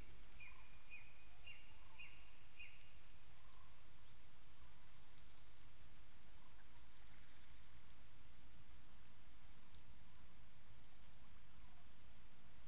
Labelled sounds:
Greater Spotted Eagle (Clanga clanga)